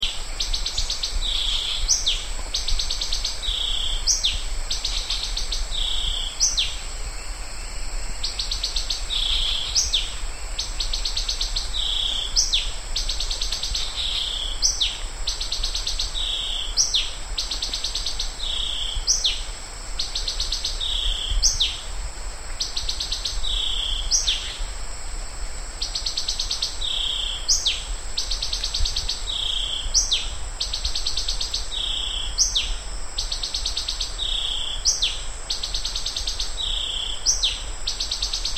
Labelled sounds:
Yellow-breasted Boatbill (Machaerirhynchus flaviventer)
- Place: Waigeo, Raja Ampat Islands, West Papua, Indonesia
- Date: 2009-07-05